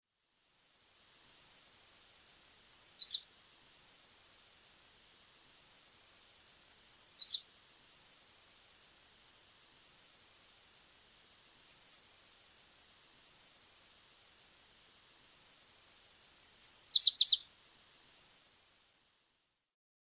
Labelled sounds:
Shiny Cowbird (Molothrus bonariensis)
- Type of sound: call
- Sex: male
- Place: Bajos Submeridionales, San Cristobal, Santa Fe, Argentina